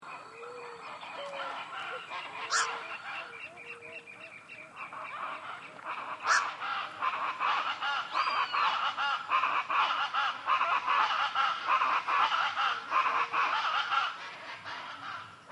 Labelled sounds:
Chaco Chachalaca (Ortalis canicollis)
- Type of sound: song
- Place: Pantanal Wildlife Center, MT, Brazil
- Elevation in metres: 110
- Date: 2011-09-01 05:30
- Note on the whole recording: Dawn chorus. Wind noise filtered below 100 Hz. Habitat is tropical deciduous woodland in dry season